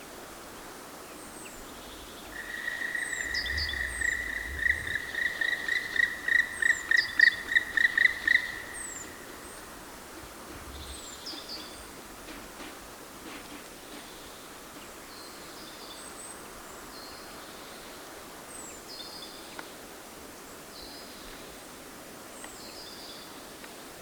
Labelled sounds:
Black Woodpecker (Dryocopus martius)